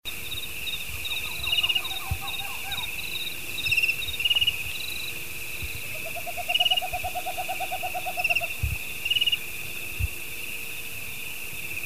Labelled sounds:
Koepcke's Screech Owl (Megascops koepckeae)
- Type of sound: song
- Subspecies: koepckeae
- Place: Sinsicap, La Libertad, Peru
- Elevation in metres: 2490
- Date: 2004-10-13 22:30
- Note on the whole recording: Response to playback of recording, Same bird as previous recordings, with another two in the background. Open agricultural fields with scattered Eucalyptus and quince trees. Collected later (DFL 2217)